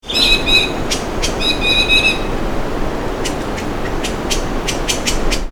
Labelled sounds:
Red-crowned Ant Tanager (Habia rubica)
- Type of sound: song
- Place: Serra do Mar State Park. Cunha, Brazil
- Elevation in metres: 1100
- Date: 2005-12-15 10:00
- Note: two birds vocalizing in the forest in a flock about 6 individuals